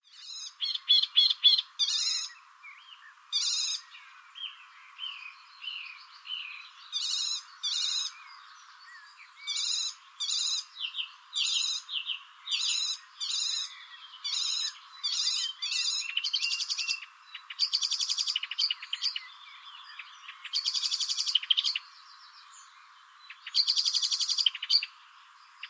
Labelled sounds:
Icterine Warbler (Hippolais icterina)
- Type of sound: song
- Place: Heide-Rüsdorf, Dithmarschen, Schleswig-Holstein, Germany
- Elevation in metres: 4
- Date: 2011-06-02
- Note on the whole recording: mixed pasture/woodland with hedges and trees; parts omitted because of traffic noise. The recording is combined with a recording of the same bird three days later